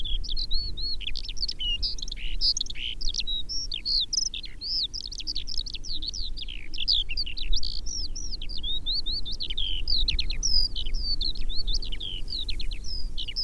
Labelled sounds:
Eurasian Skylark (Alauda arvensis)
- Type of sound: song
- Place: Ryedale District (near West Lutton), North Yorkshire, England, United Kingdom
- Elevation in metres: 100
- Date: 2012-04-27 07:55